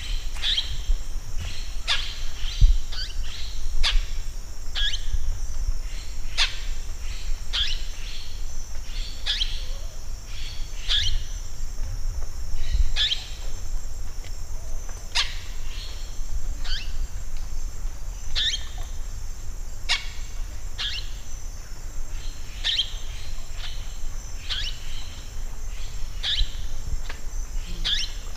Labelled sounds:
Orange-cheeked Parrot (Pyrilia barrabandi)